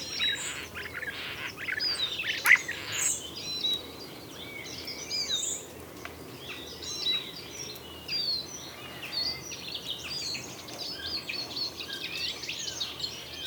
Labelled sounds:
Common Starling (Sturnus vulgaris)